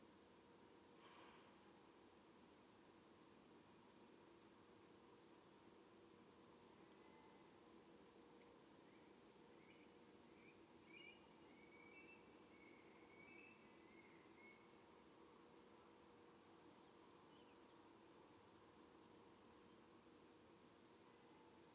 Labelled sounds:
Eurasian Stone-curlew (Burhinus oedicnemus)
- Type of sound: nocturnal flight call
- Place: Sandwich, Kent, England, United Kingdom
- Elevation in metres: 0
- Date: 2020-04-06 01:30